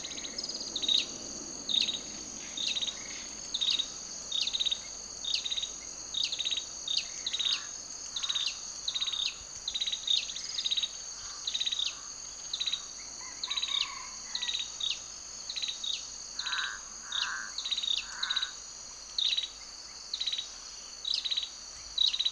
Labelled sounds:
Dark-necked Tailorbird (Orthotomus atrogularis)